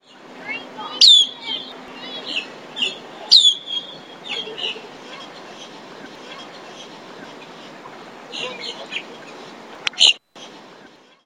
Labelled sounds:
Boat-tailed Grackle (Quiscalus major)
- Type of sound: call, song
- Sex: male
- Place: Miami Beach, Miami-Dade County, Florida, United States
- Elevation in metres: 0
- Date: 2007-11-22 08:00